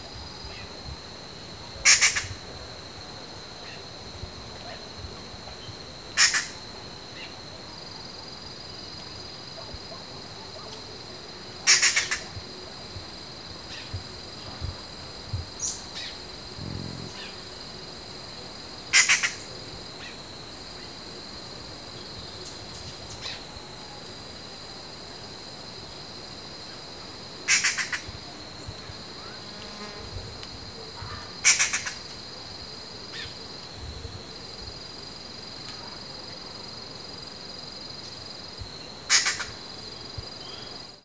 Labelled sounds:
Band-backed Wren (Campylorhynchus zonatus)
- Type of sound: song